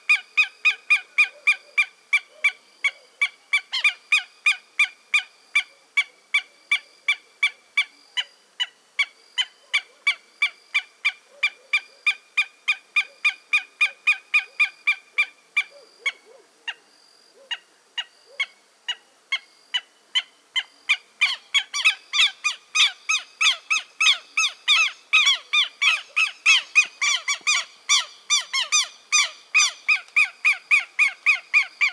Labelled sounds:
Southern Lapwing (Vanellus chilensis)
- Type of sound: call